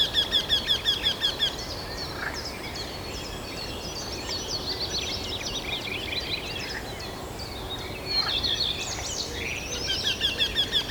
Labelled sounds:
Eurasian Wryneck (Jynx torquilla)
- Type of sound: song